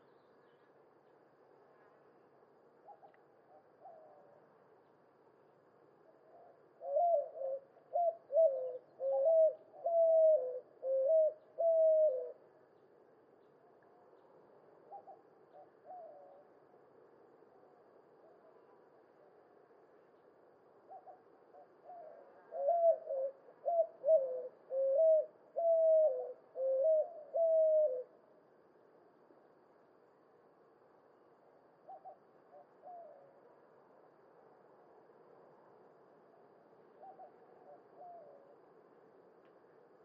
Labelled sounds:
White-winged Dove (Zenaida asiatica)
- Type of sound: song